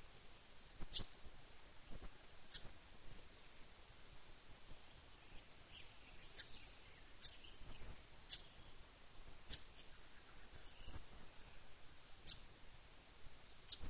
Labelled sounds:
Song Sparrow (Melospiza melodia)
- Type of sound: call